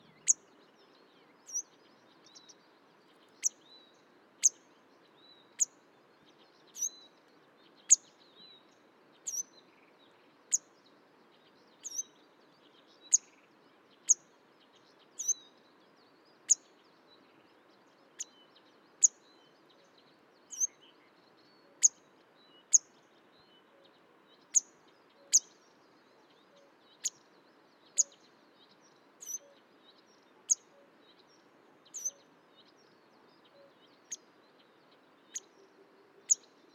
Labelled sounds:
Grey Wagtail (Motacilla cinerea)
- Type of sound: call
- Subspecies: cinerea
- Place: Bjelaja Uba, Kazakhstan
- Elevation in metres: 738
- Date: 2011-05-20 08:24
- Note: 1 pair